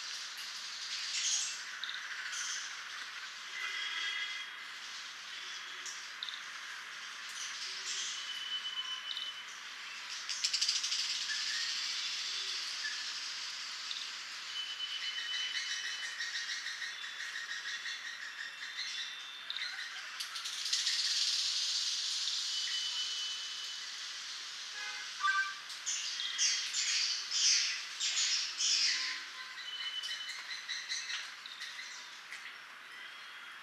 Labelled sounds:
Indian Swiftlet (Aerodramus unicolor)
- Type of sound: call